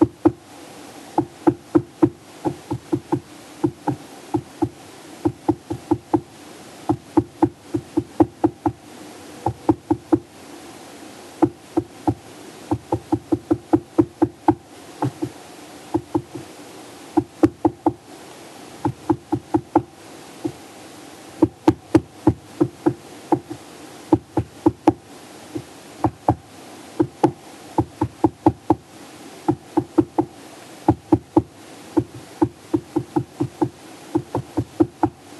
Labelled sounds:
Black Woodpecker (Dryocopus martius)
- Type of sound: drumming